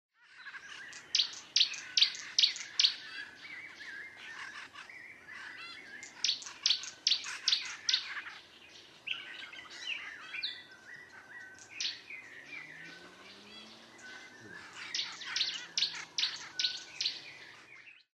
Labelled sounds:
Green-backed Camaroptera (Camaroptera brachyura)
- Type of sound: song
- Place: St Lucia area, Kwazulu-Natal, South Africa
- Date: 2014-11-02 06:00